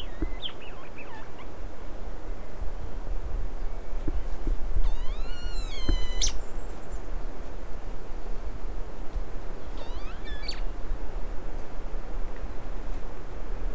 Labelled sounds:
Strong-billed Woodcreeper (Xiphocolaptes promeropirhynchus)